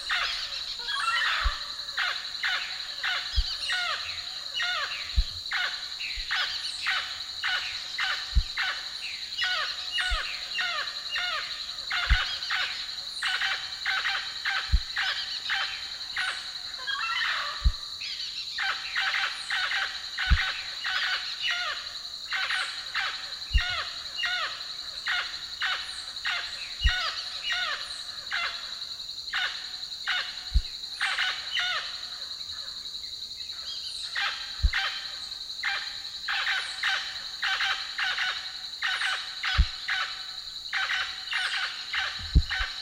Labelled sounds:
Southern Mealy Amazon (Amazona farinosa)